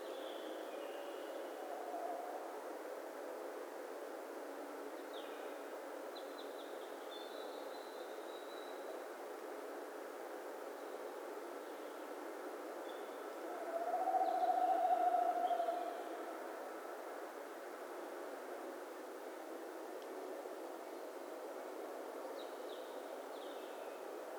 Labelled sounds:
Tawny Owl (Strix aluco)
- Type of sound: song